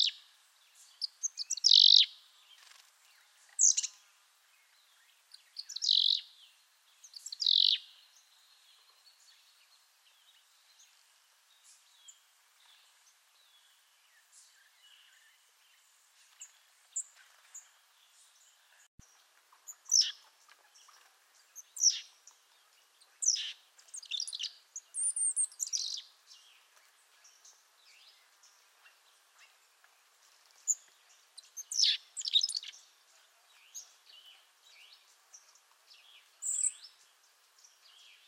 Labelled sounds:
Mexican Chickadee (Poecile sclateri)